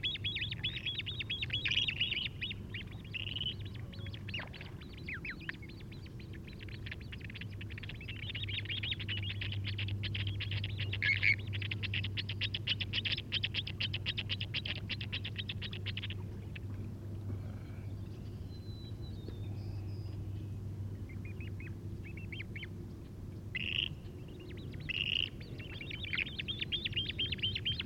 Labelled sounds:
Clark's Grebe (Aechmophorus clarkii)